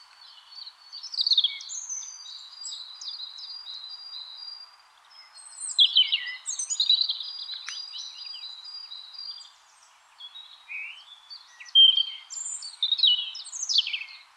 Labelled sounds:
European Robin (Erithacus rubecula)
- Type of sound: song
- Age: adult
- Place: Brummen, Brummen, Gelderland, Netherlands
- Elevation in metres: 20
- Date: 2019-04-18 10:30